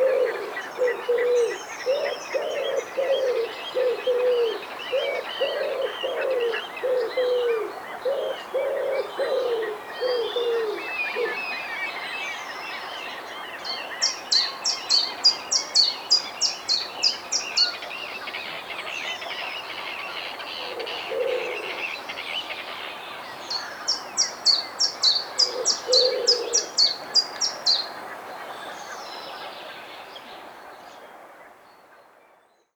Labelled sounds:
Common Chiffchaff (Phylloscopus collybita)